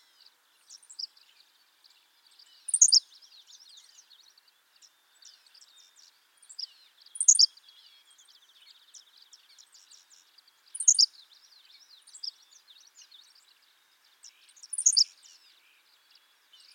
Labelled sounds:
Henslow's Sparrow (Centronyx henslowii)
- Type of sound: song